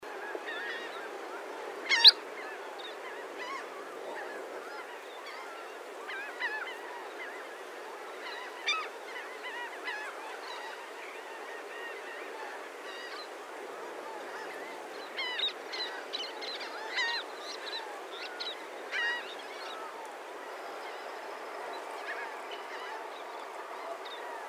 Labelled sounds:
Wilson's Plover (Charadrius wilsonia)
- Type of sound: call
- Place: East Jetty, Cameron Par., LA, United States
- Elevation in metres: 0
- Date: 2015-04-20 17:30
- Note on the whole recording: Response to playback from a male (same bird as in XC237771) on mud flat with grass near beach